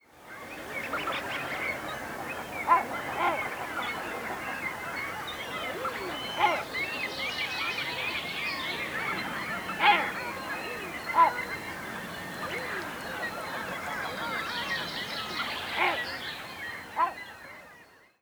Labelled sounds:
Tufted Duck (Aythya fuligula)
- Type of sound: song
- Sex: male
- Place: Kallvik, Helsinki, Uusimaa, Finland
- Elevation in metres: 0
- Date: 2023-04-21 06:44